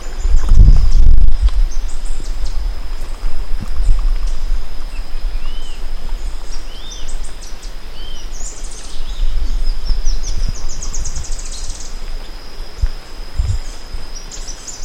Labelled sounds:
Ash-winged Antwren (Euchrepomis spodioptila)
- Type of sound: song
- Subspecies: signata
- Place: Mirador de Lumbaqui, Sucumbios, Ecuador
- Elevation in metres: 800
- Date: 2012-03-27 07:36
- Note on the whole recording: after playback, in a mixed flock in canopy, bird not seen